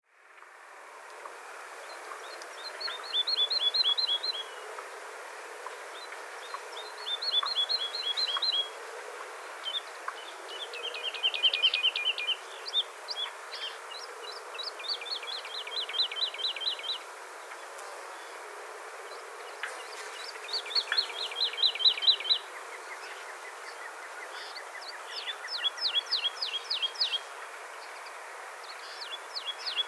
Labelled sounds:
Woodlark (Lullula arborea)
- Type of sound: song
- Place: Naturpark Stromberg-Heuchelberg, Baden-Württemberg, Germany
- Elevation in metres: 300
- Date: 2015-03-28
- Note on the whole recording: Flying back and forth high above vineyard. A busy saturday with lots of man-made noise. Noon. Second of 3 recordings